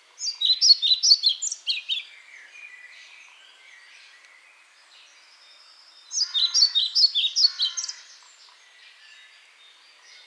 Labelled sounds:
European Pied Flycatcher (Ficedula hypoleuca)
- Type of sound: song